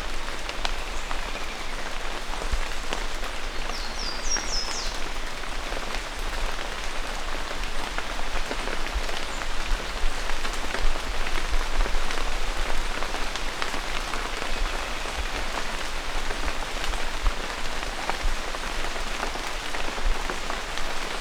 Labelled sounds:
Variegated Antpitta (Grallaria varia)
- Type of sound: song